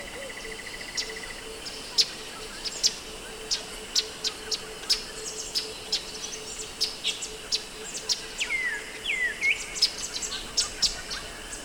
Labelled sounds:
Red-vented Malimbe (Malimbus scutatus)
- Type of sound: call
- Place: Abrufo forest, Ghana
- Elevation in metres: 190
- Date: 2018-02-06 09:00